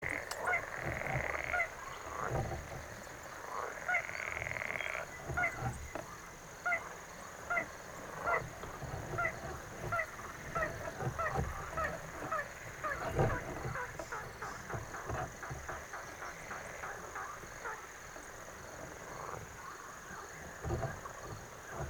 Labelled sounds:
Little Crake (Zapornia parva)
- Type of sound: song
- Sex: male
- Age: adult
- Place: Novoe Arlanovo, Yalchiksky District, Chuvashia Republic, Russian Federation
- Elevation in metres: 120
- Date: 2023-05-27 19:30